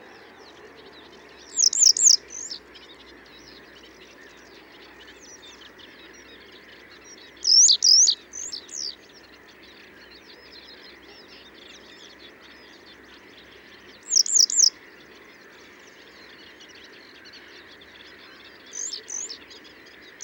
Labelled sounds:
Western Yellow Wagtail (Motacilla flava)
- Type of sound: song
- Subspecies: flava
- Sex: male
- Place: Liepāja, Ezerkrasts, Latvia
- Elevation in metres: 0
- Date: 2006-06-24 07:32
- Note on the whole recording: First bird of three